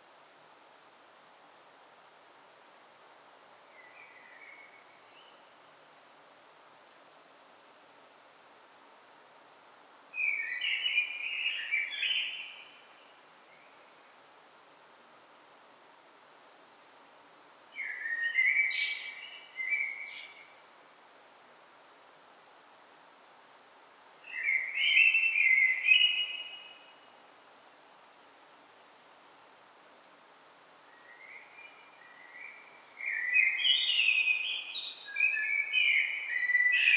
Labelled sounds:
Common Blackbird (Turdus merula)
- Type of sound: song